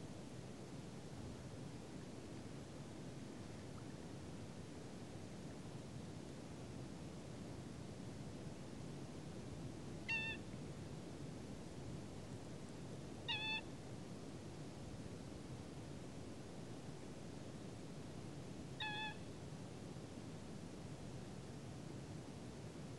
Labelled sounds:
Eurasian Coot (Fulica atra)
- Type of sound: nocturnal flight call